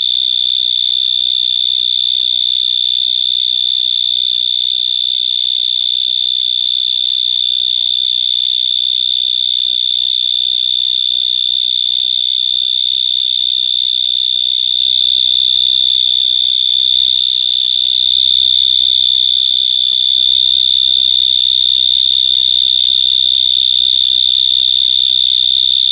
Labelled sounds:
Vineyard Mole-cricket (Gryllotalpa vineae)
- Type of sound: calling song